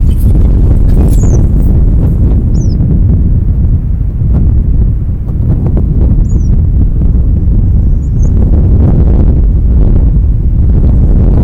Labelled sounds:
Red-throated Pipit (Anthus cervinus)
- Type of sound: call
- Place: Herdla, Askøy, Vestland, Norway
- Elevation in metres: 20
- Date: 2022-10-04 09:55